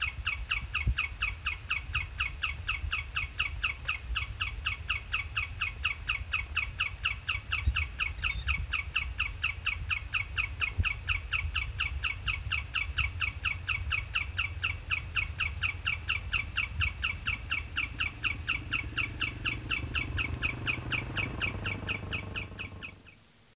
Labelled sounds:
El Oro Tapaculo (Scytalopus robbinsi)
- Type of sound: song